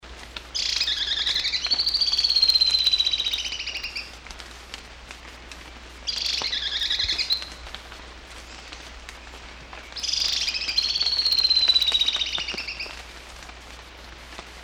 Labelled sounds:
Rufous-breasted Leaftosser (Sclerurus scansor)
- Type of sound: song
- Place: Intervales State Park. Residential area, Brazil
- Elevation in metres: 850
- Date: 2001-05-14 07:30